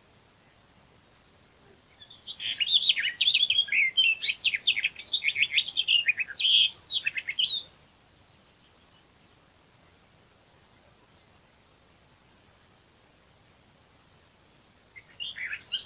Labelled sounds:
Barred Warbler (Curruca nisoria)
- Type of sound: song